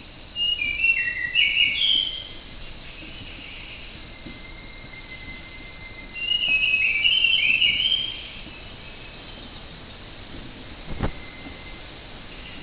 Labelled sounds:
Pale Blue Flycatcher (Cyornis unicolor)
- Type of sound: song